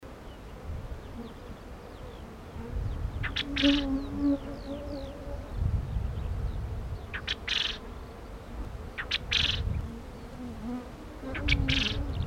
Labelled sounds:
Japanese Quail (Coturnix japonica)
- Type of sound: song
- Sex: male
- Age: adult
- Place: Tal'ka, Irkutsky District, Irkutsk Oblast, Russian Federation
- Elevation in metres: 480
- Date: 2012-06-25 15:30